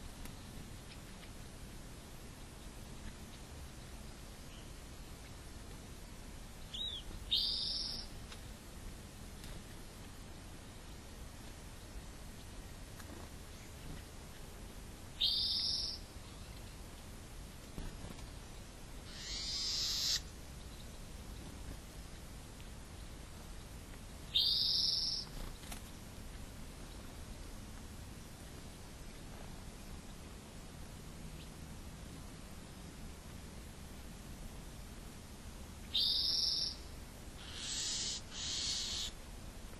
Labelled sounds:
Hutton's Vireo (Vireo huttoni)
- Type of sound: call